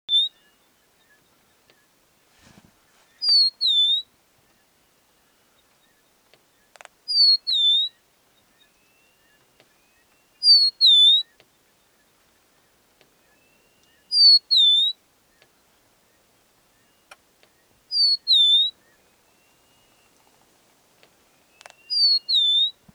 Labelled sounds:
Rufous-naped Lark (Mirafra africana)
- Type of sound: call
- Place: Westend, near Jagersfontein rd, Free State, South Africa
- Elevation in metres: 1400
- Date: 2024-01-01 09:00